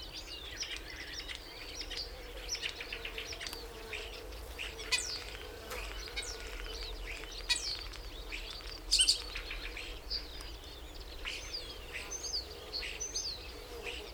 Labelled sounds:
Common Starling (Sturnus vulgaris)
- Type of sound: song